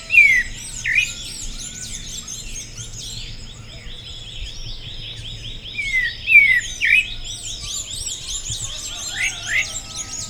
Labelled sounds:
Pale-breasted Thrush (Turdus leucomelas)
- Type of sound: song